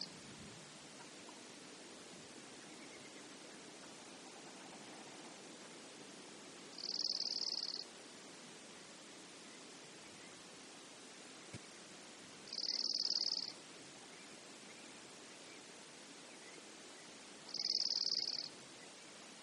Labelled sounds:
Dark-eyed Junco (Junco hyemalis)
- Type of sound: song